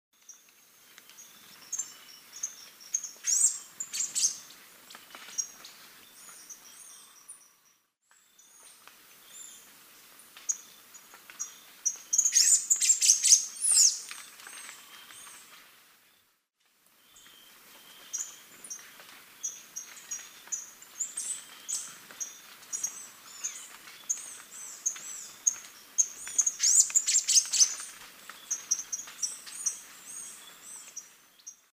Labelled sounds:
Black-chinned Mountain Tanager (Anisognathus notabilis)
- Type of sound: call, song
- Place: Esmeraldas: San Vicente Alto, Cordillera de Lachas, Cotacachi-Cayapas Ecological Reserve, Ecuador
- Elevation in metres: 1750